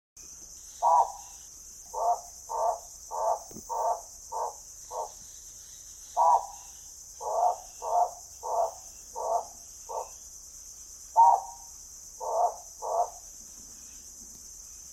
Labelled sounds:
Mantanani Scops Owl (Otus mantananensis)
- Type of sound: alarm call
- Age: adult
- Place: Kampong Mantanani, Sabah, Malaysia
- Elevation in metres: 0
- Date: 2022-08-26 08:30